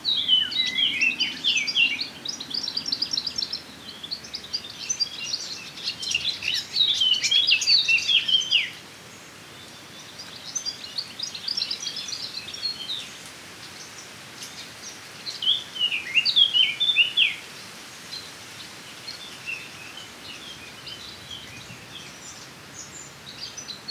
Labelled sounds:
Eurasian Blackcap (Sylvia atricapilla)
- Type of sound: song